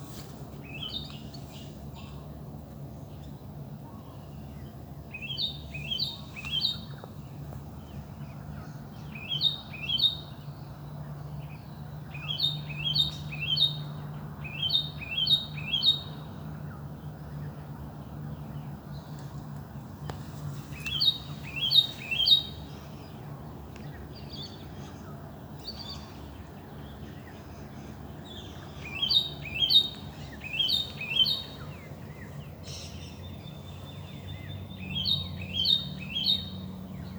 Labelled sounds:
Leaden Flycatcher (Myiagra rubecula)
- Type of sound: song
- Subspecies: concinna
- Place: Nightcliff, Darwin Municipality, Northern Territory, Australia
- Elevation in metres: 10
- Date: 2023-08-13 07:26